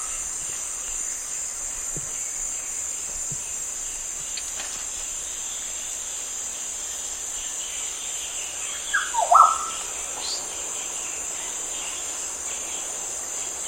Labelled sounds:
Dusky-brown Oriole (Oriolus phaeochromus)
- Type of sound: song